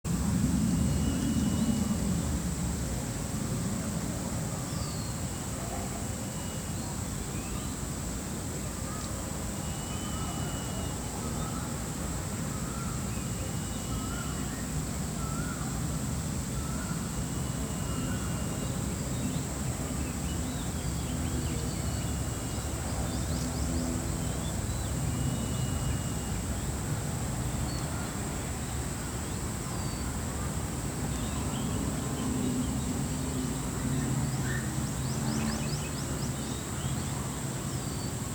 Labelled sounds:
Common Iora (Aegithina tiphia)
- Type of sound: song
- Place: Tambon Sai Ma, Amphoe Mueang Nonthaburi, Chang Wat Nonthaburi, Thailand
- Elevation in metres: 10
- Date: 2018-03-01 17:30
- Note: Individual was whistling from tall grasses near the river. The sound reminded me of Zoothera dauma but very out of range for this species